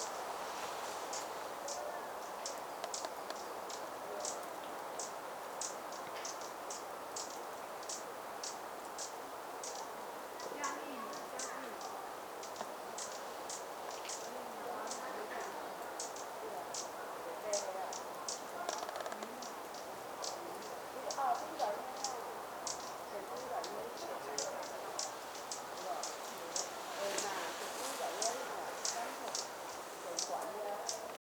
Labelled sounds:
Yellow-bellied Bush Warbler (Horornis acanthizoides)
- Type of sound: call